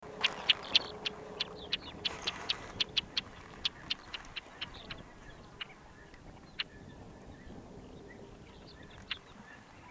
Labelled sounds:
Isabelline Wheatear (Oenanthe isabellina)
- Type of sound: call
- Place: Aledeghe WIldlife Reserve, Ethiopia
- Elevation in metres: 800
- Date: 2014-12-26 08:00
- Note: natural vocalization; calls from a bird perched just off the ground in open savanna